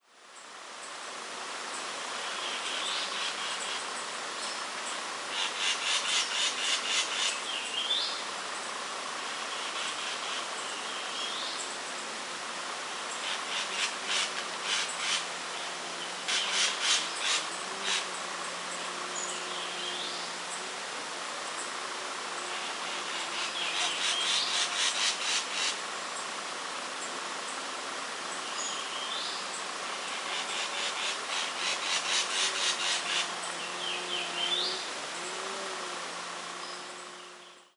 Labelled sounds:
Red-throated Ant Tanager (Habia fuscicauda)
- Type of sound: call
- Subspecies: salvini
- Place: Reserva del Bicentenario, Zongolica, Veracruz, Mexico
- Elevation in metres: 1500
- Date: 2019-02-16 09:00
- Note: Dos aves en lo denso de la vegetación ±1.50m de altura. Audio amplificado y filtro HP